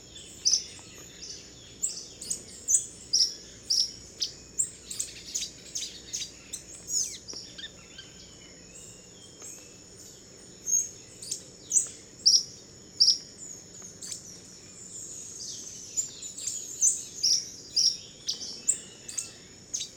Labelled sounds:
Scaly-breasted Hummingbird (Phaeochroa cuvierii)
- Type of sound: song